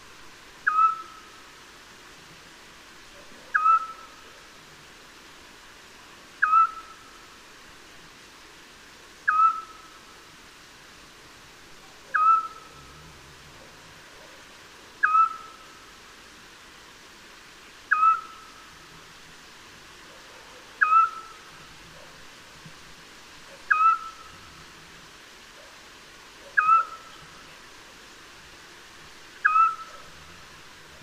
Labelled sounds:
Eurasian Scops Owl (Otus scops)
- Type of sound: song